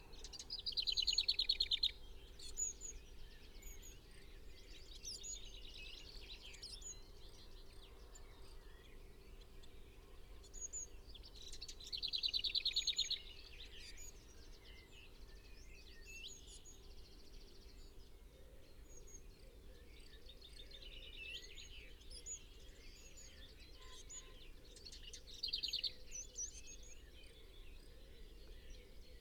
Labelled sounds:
Lesser Whitethroat (Curruca curruca)
- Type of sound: song